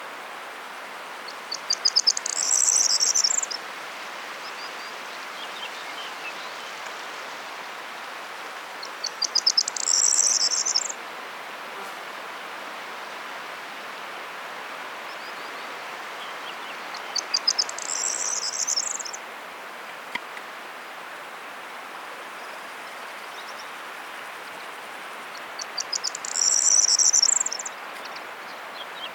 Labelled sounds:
Corn Bunting (Emberiza calandra)
- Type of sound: song
- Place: Shahbuz District, Nakhchivan Autonomous Republic, Azerbaijan
- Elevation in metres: 2100
- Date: 2017-06-09 16:55
- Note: Crystallised song from a presumed male near Batabat. High pass filter applied below 2kHz